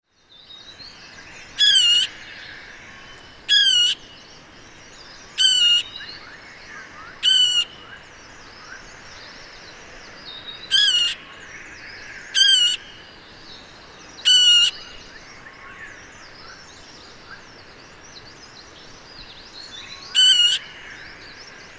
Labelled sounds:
Brown-fronted Woodpecker (Dendrocoptes auriceps)
- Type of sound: call
- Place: Cloud's End, Uttarakhand, India
- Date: 2019-04-18 5:54